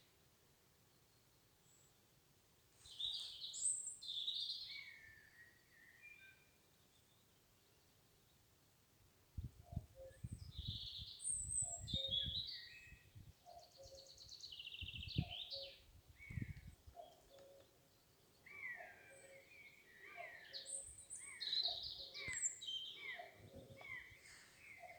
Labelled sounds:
Common Buzzard (Buteo buteo)
- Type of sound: alarm call